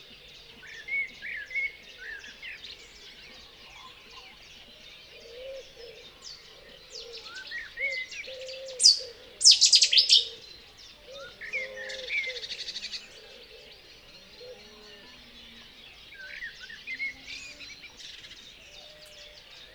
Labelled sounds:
Cetti's Warbler (Cettia cetti)
- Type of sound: song